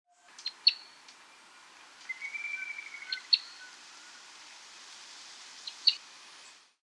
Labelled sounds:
Guianan Tyrannulet (Zimmerius acer)